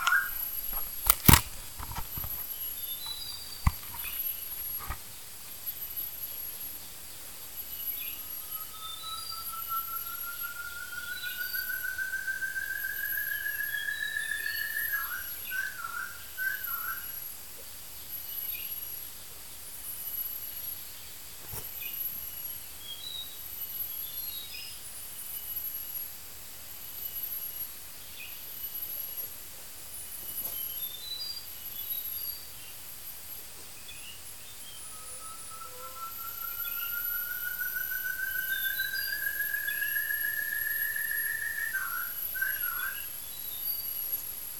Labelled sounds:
Ferruginous Partridge (Caloperdix oculeus)
- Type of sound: call
- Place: Berjaya, Malaysia
- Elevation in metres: 800
- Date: 2018-06-13 07:30